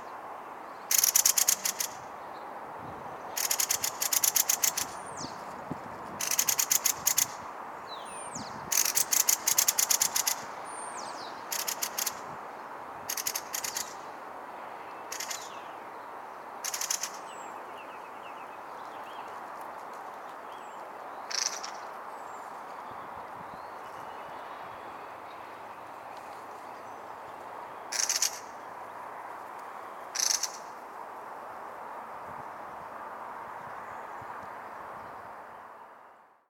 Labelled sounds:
Mistle Thrush (Turdus viscivorus)
- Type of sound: call